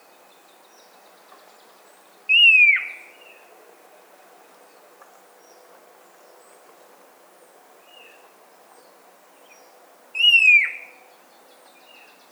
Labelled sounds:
Ocellated Tapaculo (Acropternis orthonyx)
- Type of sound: call